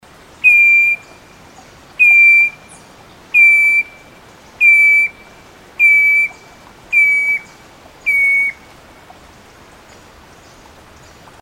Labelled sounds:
Muisca Antpitta (Grallaria rufula)
- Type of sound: song
- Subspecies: rufula
- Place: Bogota, Quebrada la Vieja, Colombia
- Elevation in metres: 2900
- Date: 2007-11-07 08:16
- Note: By range this should be G. r. rufula, but the song is so different that it will probably prove to be an undescribed taxon. I wonder if anyone is working on this? There are other similar recordings on XC from this area